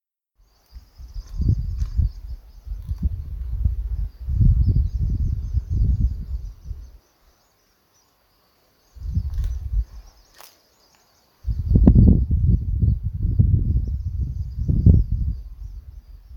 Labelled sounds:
Alpine Swift (Tachymarptis melba)
- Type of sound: flight call
- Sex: female, male
- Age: adult
- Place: Tana Dunes Camp, Ozi (near Maongo), Kipini, Tana Delta, Kenya
- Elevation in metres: 5
- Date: 2021-02-03 10:30
- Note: A large flock of c. 500 birds swirling around at c.300m altitude over the dunes drifting south calling constantly. Alpine Swifts are uncommon at the best of times on the coast. Was intriguing to hear them calling so much and in such a tight flock